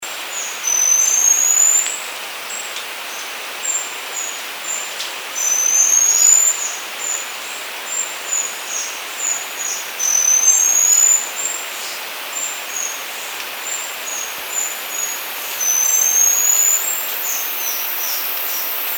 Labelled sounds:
Black-streaked Puffbird (Malacoptila fulvogularis)
- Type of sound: song
- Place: Parque Nacional Podocarpus, sector Rio Bombuscaro, Zamora-Chinchipe, Ecuador
- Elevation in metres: 1000
- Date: 2003-01-27 10:30